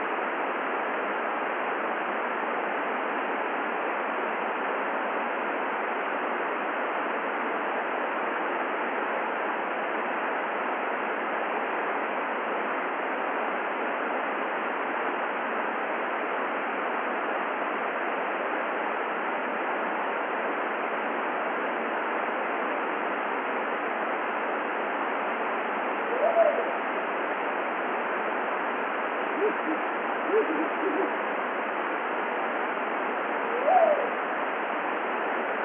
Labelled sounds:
African Wood Owl (Strix woodfordii)
- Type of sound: call